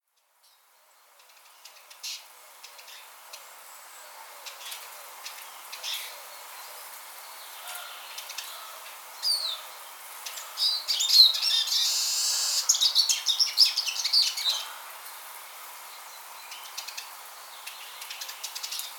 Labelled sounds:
Eurasian Siskin (Spinus spinus)
- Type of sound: call, song
- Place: Avesa, Verona, Veneto, Italy
- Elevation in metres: 100
- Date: 2020-03-11 07:00